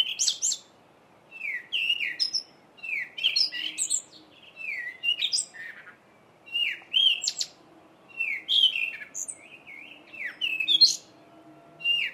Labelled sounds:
Cape Robin-Chat (Cossypha caffra)
- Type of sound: song